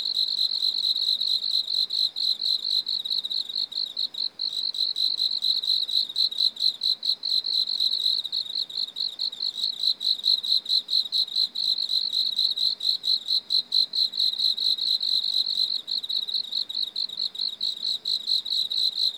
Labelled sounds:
Japanese burrowing cricket (Velarifictorus micado)
- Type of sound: calling song